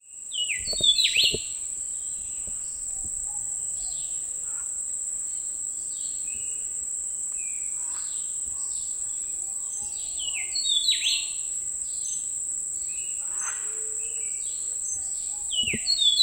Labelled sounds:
Rufous-breasted Wren (Pheugopedius rutilus)
- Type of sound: song
- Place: Carara NP Riverside trail, Costa Rica
- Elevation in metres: 30
- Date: 2015-07-24 08:00
- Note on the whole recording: On riverside trail. Quite high in trees on side of trail